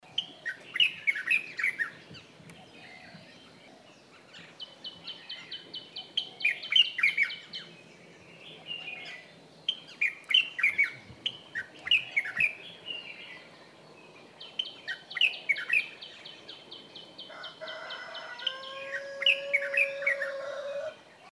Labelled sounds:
Light-vented Bulbul (Pycnonotus sinensis)
- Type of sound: song
- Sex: male
- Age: adult
- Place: Hemen, Huangqiang, Haifeng, Shan Wei Shi, Guangdong Province, China
- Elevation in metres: 20
- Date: 2010-03-30 06:06